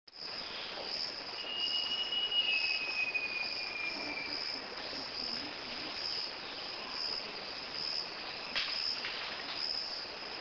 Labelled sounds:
Great Jacamar (Jacamerops aureus)
- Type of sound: song
- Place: ESEC Terra do Meio, Eastern Amazonia., Brazil
- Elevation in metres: 172
- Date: 2008-03-17 09:16